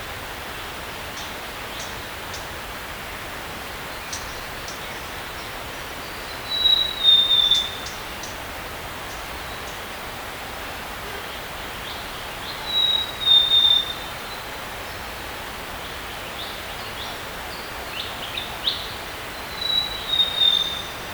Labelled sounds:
Swynnerton's Robin (Swynnertonia swynnertoni)
- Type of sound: song